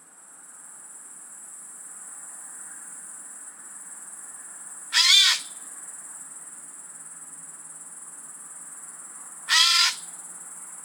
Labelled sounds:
Eurasian Jay (Garrulus glandarius)
- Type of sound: call